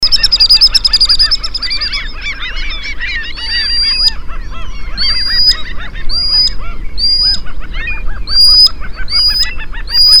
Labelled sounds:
Common Sandpiper (Actitis hypoleucos)
- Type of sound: call, song
- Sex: female, male
- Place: Dervaig, Argyll and Bute, Scotland, United Kingdom
- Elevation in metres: 0
- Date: 2009-04-26 09:13